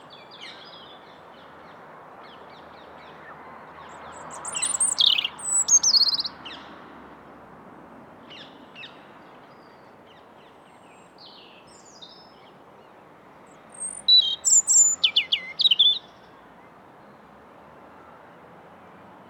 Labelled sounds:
European Robin (Erithacus rubecula)
- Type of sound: song